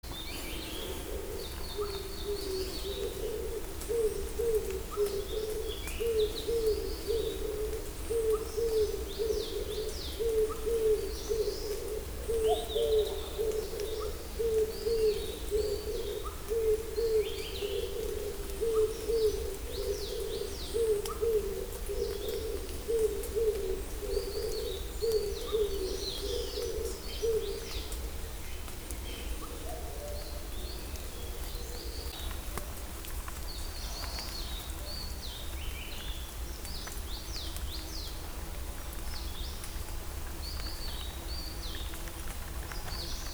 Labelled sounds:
Oriental Turtle Dove (Streptopelia orientalis)
- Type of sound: song
- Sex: male
- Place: Gornyy Khutor, Chernigovskiy rayon, Primorskiy kray, Russian Federation
- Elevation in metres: 180
- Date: 2015-05-17 17:30